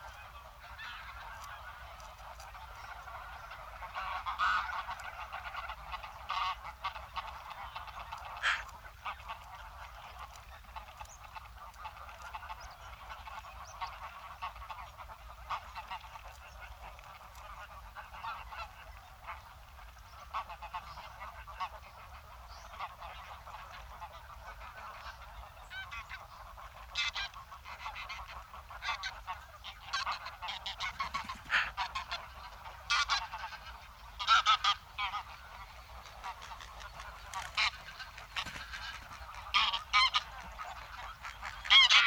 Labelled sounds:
Greylag Goose (Anser anser)